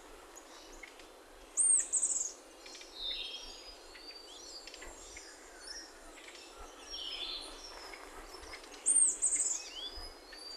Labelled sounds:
Ashy-headed Tyrannulet (Phyllomyias cinereiceps)
- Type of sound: song